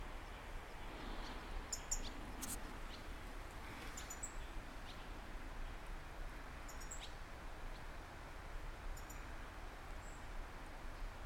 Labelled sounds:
African Dusky Flycatcher (Muscicapa adusta)
- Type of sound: call
- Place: Castle Forest, Mt Kenya, Kenya
- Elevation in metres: 2000
- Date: 2019-04-13 14:00
- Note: The high three-note tu-tu-ti calls are African Dusky Flycatcher